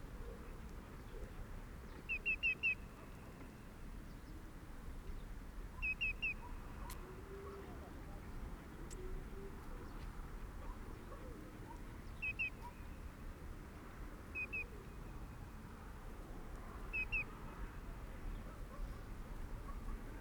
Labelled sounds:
Common Greenshank (Tringa nebularia)
- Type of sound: call
- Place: Gmina Rydzyna (near Dąbcze), leszczyński, wielkopolskie, Poland
- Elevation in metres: 90
- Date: 2019-08-26 19:15